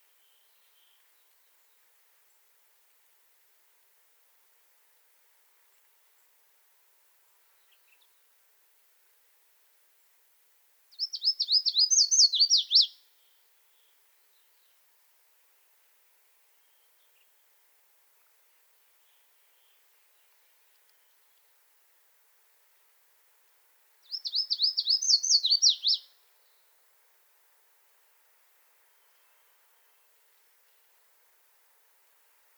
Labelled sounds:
Red-faced Warbler (Cardellina rubrifrons)
- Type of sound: song